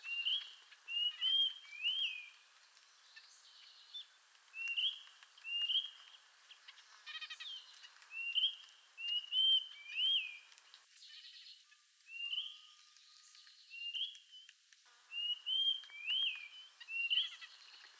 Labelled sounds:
Greater Pewee (Contopus pertinax)